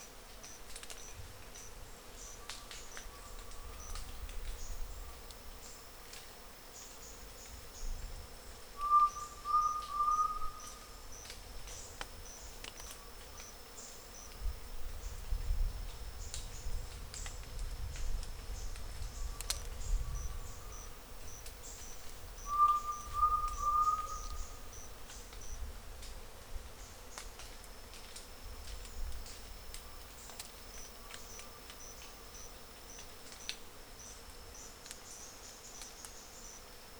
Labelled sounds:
Undulated Tinamou (Crypturellus undulatus)
- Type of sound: song